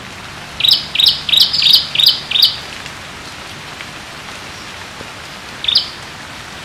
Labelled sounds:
Dark-necked Tailorbird (Orthotomus atrogularis)
- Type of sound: call
- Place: Central Catchment Nature Reserve, Singapore
- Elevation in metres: 60
- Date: 2013-08-12 09:00